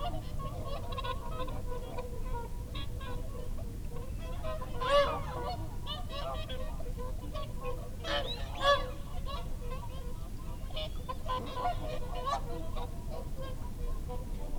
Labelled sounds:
Whooper Swan (Cygnus cygnus)